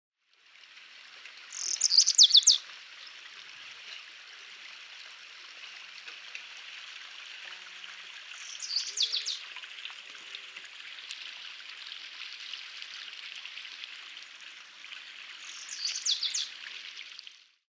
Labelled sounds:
Cinnamon-breasted Bunting (Emberiza tahapisi)
- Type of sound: song
- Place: Sululta plain, Ethiopia
- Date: 2015-11-30 13:00